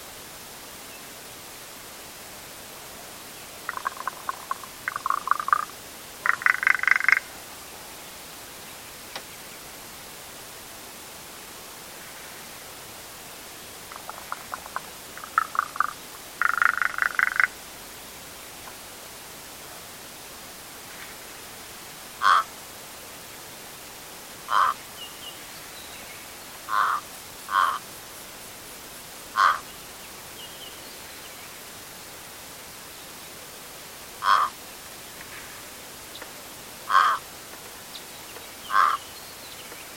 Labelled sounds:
Pied Crow (Corvus albus)
- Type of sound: call
- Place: Graaff-Reinet (near Adendorp), Western District, Eastern Cape, South Africa
- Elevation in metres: 750
- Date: 2018-09-10 17:00